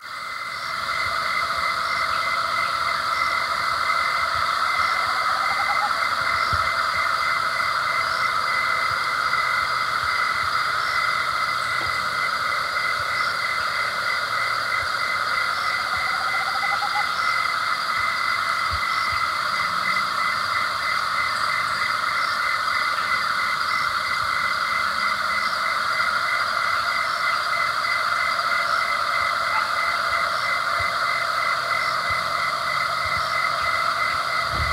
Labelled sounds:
Tropical Screech Owl (Megascops choliba)
- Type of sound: song
- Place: Intervales National Park, Sao Paulo, Brazil
- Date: 2004-08-05 19:00
- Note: ID certainty 100%. (Archiv. tape 331 side B track 16 seq. A)